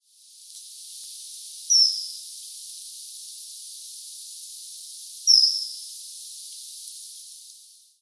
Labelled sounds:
Common Kingfisher (Alcedo atthis)
- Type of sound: flight call
- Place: NSG Lipbachsenke Hegerweiher (near Immenstaad am Bodensee), Bodenseekreis FN, Baden-Württemberg, Germany
- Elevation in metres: 400
- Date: 2016-10-08 15:30